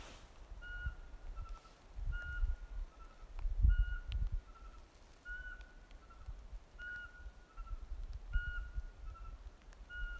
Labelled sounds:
Eurasian Pygmy Owl (Glaucidium passerinum)
- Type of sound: song
- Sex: male
- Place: Uppsala, Uppsala län, Sweden
- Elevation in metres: 50
- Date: 2019-12-14 10:00